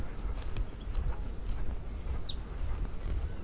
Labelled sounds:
Eurasian Wren (Troglodytes troglodytes)
- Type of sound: call
- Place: Great Britain, Somerset, England, United Kingdom
- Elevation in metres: 10
- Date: 2021-09-11 06:53